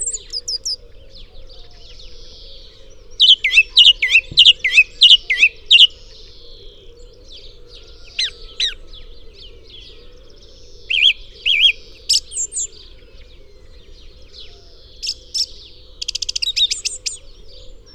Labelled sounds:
Song Thrush (Turdus philomelos)
- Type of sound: song